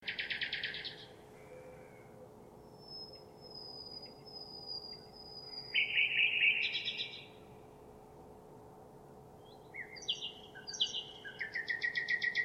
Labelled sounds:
Common Nightingale (Luscinia megarhynchos)
- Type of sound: song
- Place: Magdeburg, Sachsen-Anhalt, Germany
- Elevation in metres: 60
- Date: 2015-05-01 23:00